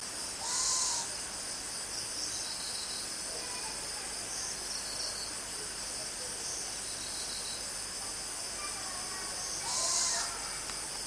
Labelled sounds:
Collared Scops Owl (Otus lettia)
- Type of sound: call
- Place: Karimganj, Assam, India
- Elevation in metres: 40
- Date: 2016-05-30 20:00
- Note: Looks like one of the Scops Owls - probably a juvenile. Photograph identified as Collared Scops Owl. The call is the hoarse sound at the beginning and end of the recording